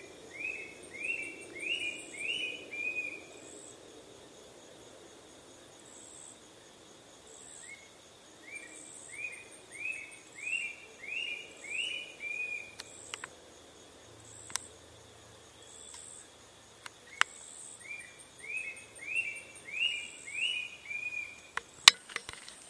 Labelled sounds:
Bright-rumped Attila (Attila spadiceus)
- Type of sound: song